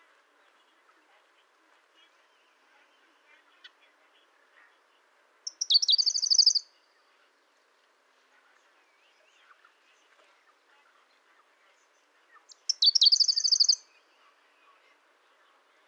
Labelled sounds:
Yellow-streaked Warbler (Phylloscopus armandii)
- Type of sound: song